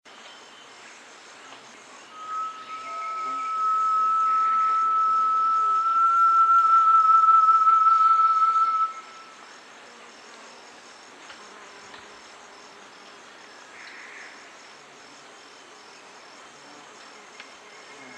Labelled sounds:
Brazilian Tinamou (Crypturellus strigulosus)
- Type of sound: song
- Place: Serra da Providência, Reserva Biológica do Jarú, Ji-Paraná, Rondônia, Brazil
- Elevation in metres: 430
- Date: 2006-09-14 9:10
- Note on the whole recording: DCB 549-6